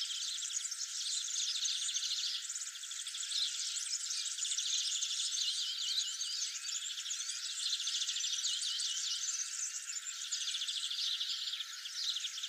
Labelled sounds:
European Serin (Serinus serinus)
- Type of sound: song